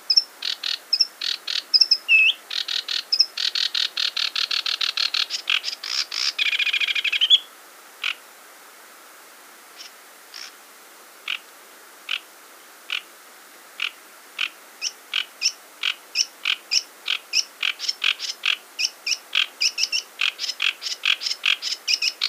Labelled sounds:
Marsh Warbler (Acrocephalus palustris)
- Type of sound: song